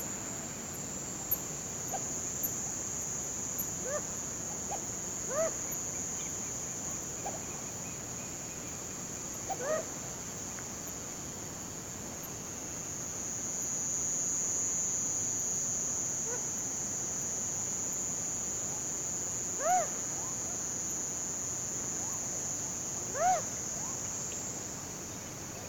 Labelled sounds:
South American Painted-snipe (Nycticryphes semicollaris)